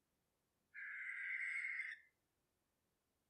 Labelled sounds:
Western Barn Owl (Tyto alba)
- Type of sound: call
- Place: Middelburg, Middelburg, Zeeland, Netherlands
- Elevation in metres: 0
- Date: 2020-05-15 02:00